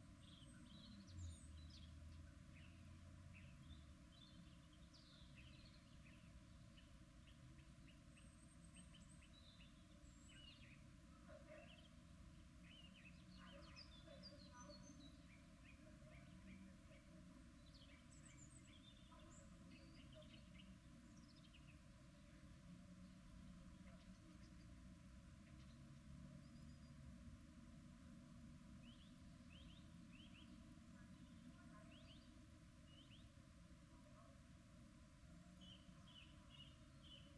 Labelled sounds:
Song Thrush (Turdus philomelos)
- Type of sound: song